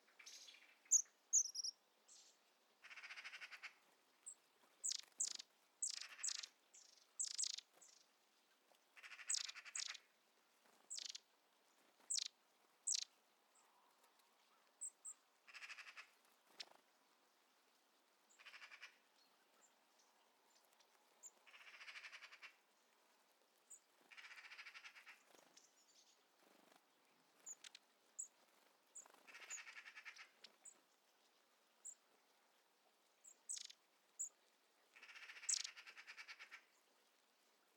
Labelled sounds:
Long-tailed Tit (Aegithalos caudatus)
- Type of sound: alarm call, call, flight call
- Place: Underhill Farm, Peak National Park, Staffordshire, England, United Kingdom
- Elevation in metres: 340
- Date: 2018-01-12 12:30
- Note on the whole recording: 13 individuals in feeding frenzy. Stereo XY